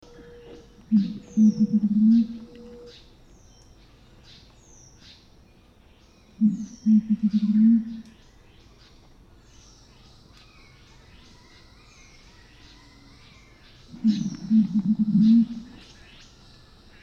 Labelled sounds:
Goliath Imperial Pigeon (Ducula goliath)
- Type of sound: song
- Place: Parc les Grandes Fougeres, France
- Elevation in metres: 440
- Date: 2015-12-18 06:40
- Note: songs from an unseen bird in tall but disturbed humid forest